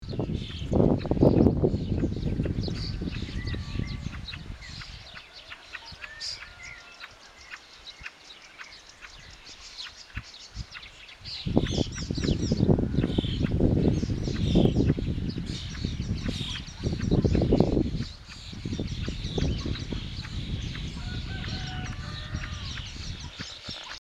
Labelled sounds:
Fieldfare (Turdus pilaris)
- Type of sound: call
- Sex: male
- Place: Toky, Pidvolochys'kyi district, Ternopil's'ka oblast, Ukraine
- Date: 2016-05-29 12:50